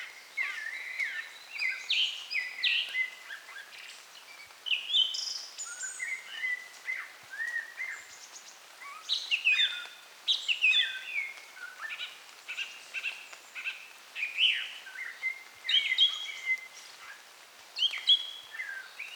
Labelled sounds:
Song Thrush (Turdus philomelos)
- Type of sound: song